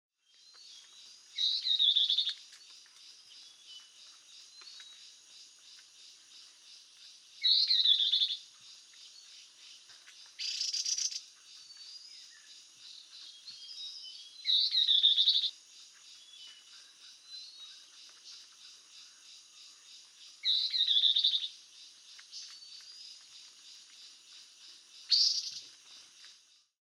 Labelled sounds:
Grey-throated Babbler (Stachyris nigriceps)
- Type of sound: call
- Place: Telecom loop. Fraser's Hill (Bukit Fraser), Pahang, Malaysia
- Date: 2014-05-25 07:45